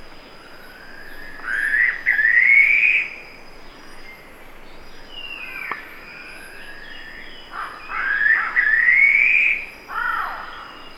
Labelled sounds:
Black-faced Pitta (Pitta anerythra)
- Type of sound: song